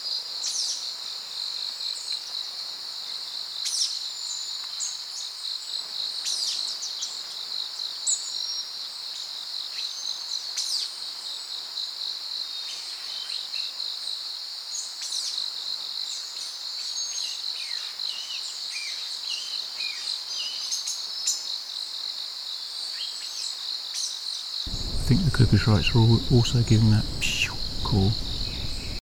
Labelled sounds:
McGregor's Cuckooshrike (Malindangia mcgregori)
- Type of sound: call